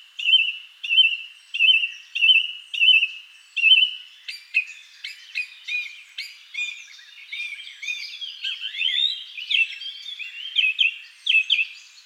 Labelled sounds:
Song Thrush (Turdus philomelos)
- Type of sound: song